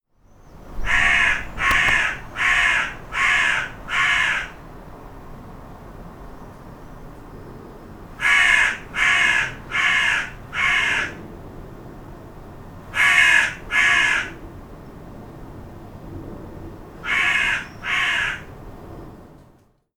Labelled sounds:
Hooded Crow (Corvus cornix)
- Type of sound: call
- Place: Turin, Città Metropolitana di Torino, Piemonte, Italy
- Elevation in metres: 240
- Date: 2016-06-25 20:30